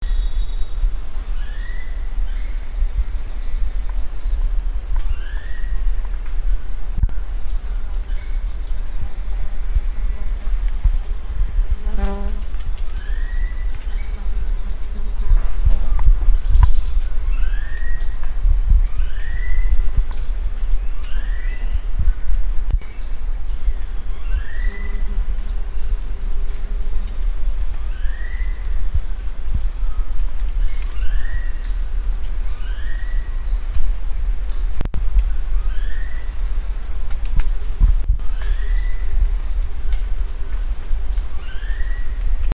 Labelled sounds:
Black-faced Cotinga (Conioptilon mcilhennyi)
- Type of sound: song
- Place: Cocha Cashu, Madre de Dios, Peru
- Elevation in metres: 300
- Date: 2009-08-02